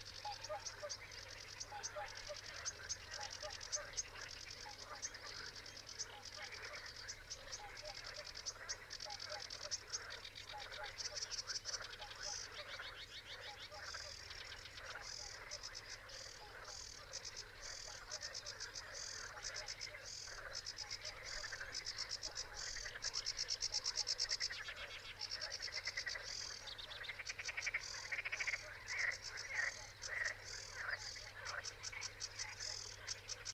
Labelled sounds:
Whooper Swan (Cygnus cygnus)
- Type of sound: flight call